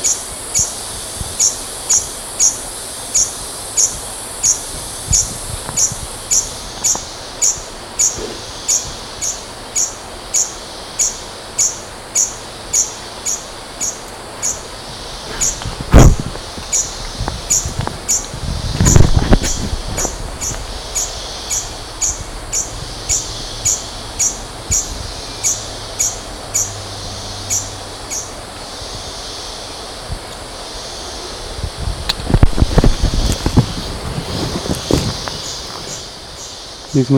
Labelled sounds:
Long-billed Hermit (Phaethornis longirostris)
- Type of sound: song